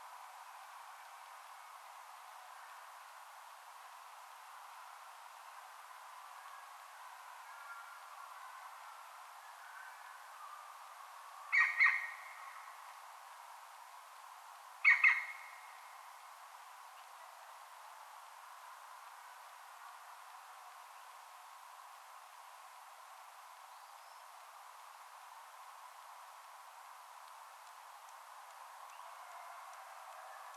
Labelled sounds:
European Green Woodpecker (Picus viridis)
- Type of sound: call